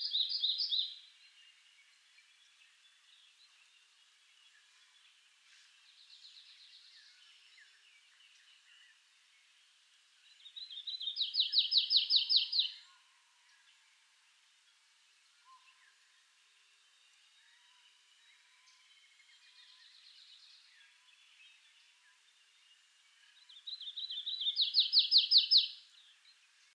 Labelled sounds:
Painted Whitestart (Myioborus pictus)
- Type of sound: song